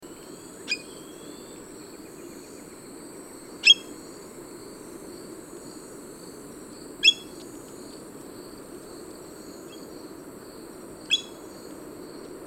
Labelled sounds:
Beach Stone-curlew (Esacus magnirostris)
- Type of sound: alarm call, flight call
- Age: adult
- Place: Richmond River Nature Reserve (near South Ballina), Ballina Shire, New South Wales, Australia
- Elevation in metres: 10
- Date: 2021-12-01 18:00
- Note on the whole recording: Pair foraging in mangroves at estuary shore, one bird allowed approach by the recordist to 6m whereupon staring contest ensued for 15 minutes comprehensively won by bird, then eventually flew off after exchanging contact vocalisations with distant mate, last call in flight